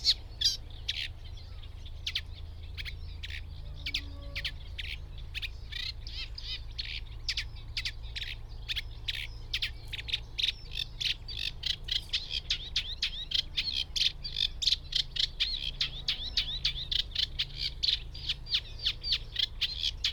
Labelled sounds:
Eurasian Reed Warbler (Acrocephalus scirpaceus)
- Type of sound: song